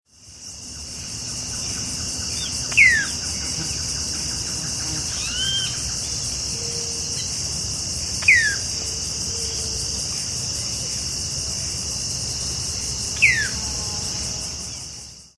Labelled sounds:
Large Elaenia (Elaenia spectabilis)
- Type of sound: call
- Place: Eldorado, Mato Grosso do Sul state, Brazil
- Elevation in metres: 340
- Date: 2008-12-17 07:45